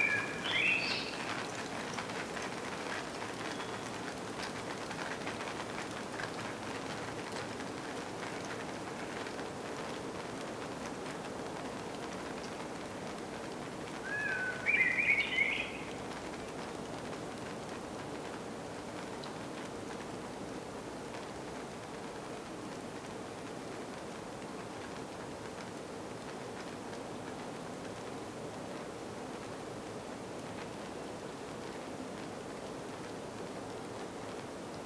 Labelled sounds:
Common Blackbird (Turdus merula)
- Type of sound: song